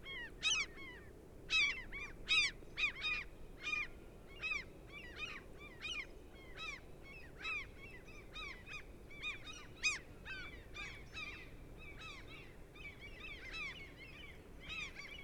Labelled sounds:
Common Gull (Larus canus)
- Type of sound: flight call